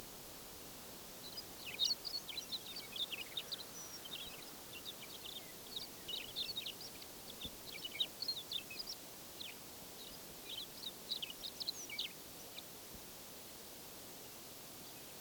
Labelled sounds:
Thick-billed Longspur (Rhynchophanes mccownii)
- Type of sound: song
- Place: Kevin Rim, Toole County, Montana, United States
- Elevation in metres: 1200
- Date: 2017-04-23 14:55